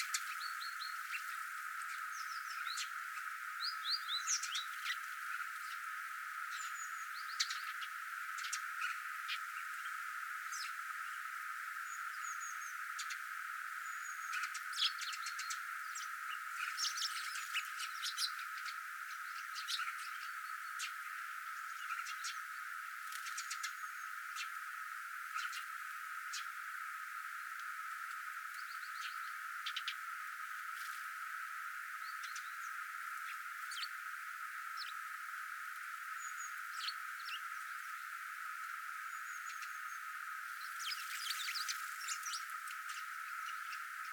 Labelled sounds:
Eurasian Tree Sparrow (Passer montanus)